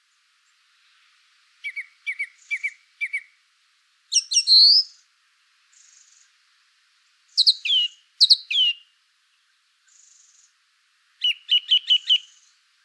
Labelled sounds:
Song Thrush (Turdus philomelos)
- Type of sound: song